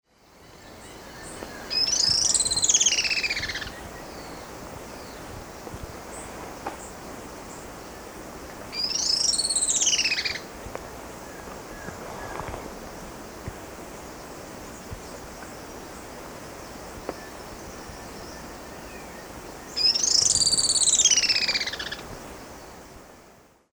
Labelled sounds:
White-banded Tyrannulet (Mecocerculus stictopterus)
- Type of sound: call, song
- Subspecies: stictopterus
- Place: Pichincha: Yanacocha, Volcán Pichincha, Ecuador
- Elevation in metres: 3500